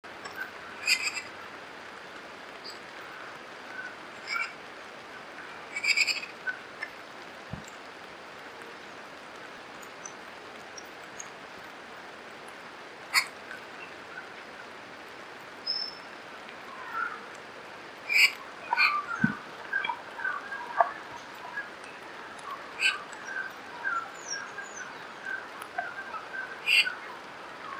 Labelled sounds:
Black-crowned Tityra (Tityra inquisitor)
- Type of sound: call
- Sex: female, male
- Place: Guapó, Goiás, Brazil
- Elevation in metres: 650
- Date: 2017-12-31 08:23
- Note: O casal estava se alimentando e pareciam conversar